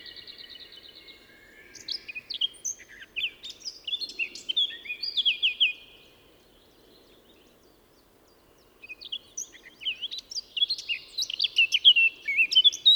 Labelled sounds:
Eurasian Blackcap (Sylvia atricapilla)
- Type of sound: song